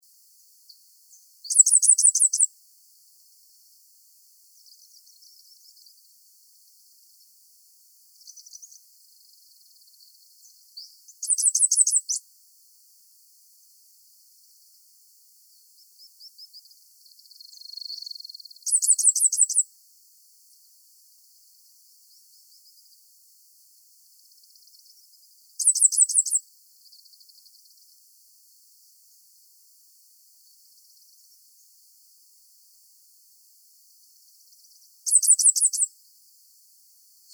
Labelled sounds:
Rusty Flowerpiercer (Diglossa sittoides)
- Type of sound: song
- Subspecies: sittoides
- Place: Cochabamba: Quebrada Kewiña/Gynoxys, near Liriuni, Bolivia
- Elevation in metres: 3200
- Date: 2023-01-21 07:45